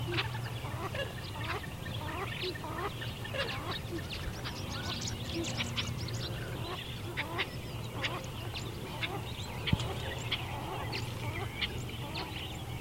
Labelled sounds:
Cape Shoveler (Spatula smithii)
- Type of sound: call
- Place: Port Alfred, Western District, Eastern Cape, South Africa
- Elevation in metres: 0
- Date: 2016-06-12 10:00
- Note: A small group of shovelers seen calling from a small pan in the early morning in winter